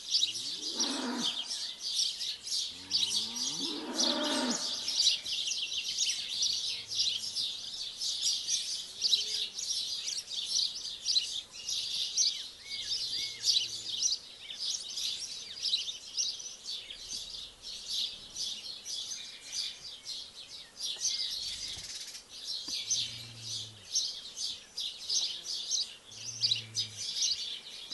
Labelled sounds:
House Sparrow (Passer domesticus)